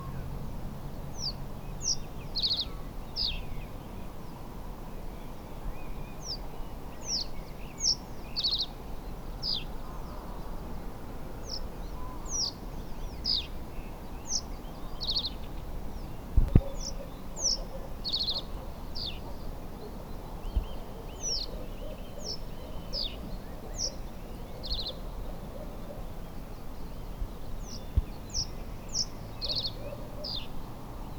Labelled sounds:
Common Reed Bunting (Emberiza schoeniclus)
- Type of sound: song